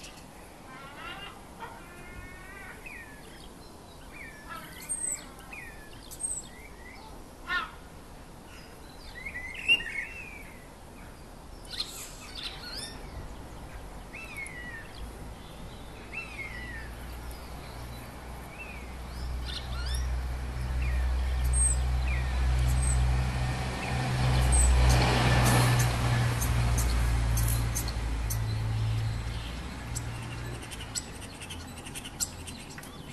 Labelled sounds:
Common Starling (Sturnus vulgaris)